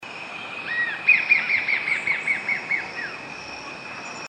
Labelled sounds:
White-rumped Sirystes (Sirystes albocinereus)
- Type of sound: song
- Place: Rio Chandless, Parque Estadual Chandless, Manoel Urbano, Acre, Brazil
- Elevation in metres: 190
- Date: 2008-02-25 6:20
- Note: DCB 611-7